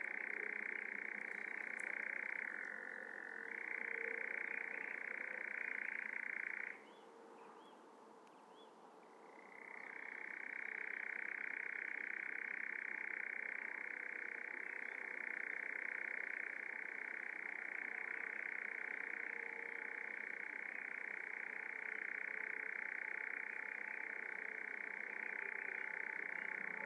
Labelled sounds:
European Nightjar (Caprimulgus europaeus)
- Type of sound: song
- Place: Oder-Spree (near Spreenhagen), Brandenburg, Germany
- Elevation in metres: 40
- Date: 2020-05-17 04:03